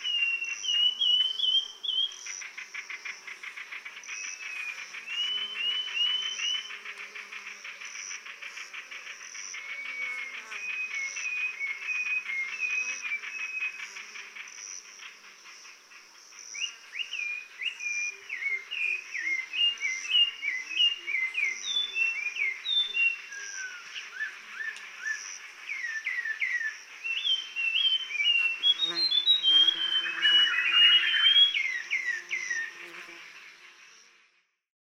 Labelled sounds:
Grey-winged Robin-Chat (Cossypha polioptera)
- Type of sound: song